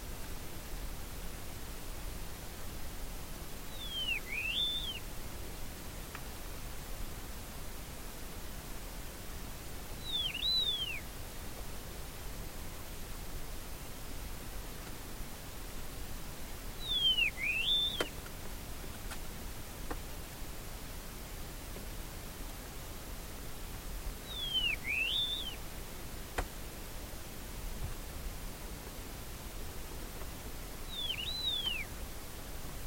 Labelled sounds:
Karoo Long-billed Lark (Certhilauda subcoronata)
- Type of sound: call